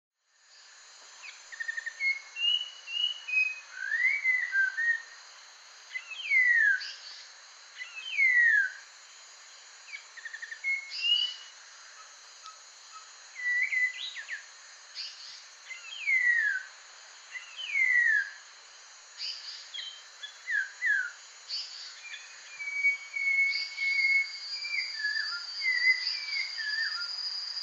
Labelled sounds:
Grey-winged Robin-Chat (Cossypha polioptera)